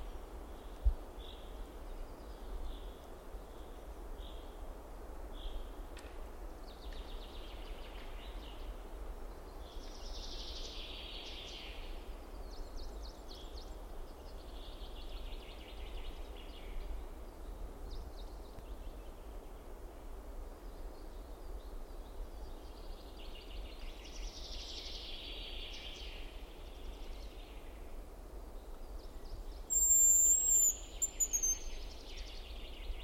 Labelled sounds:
Hazel Grouse (Tetrastes bonasia)
- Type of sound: song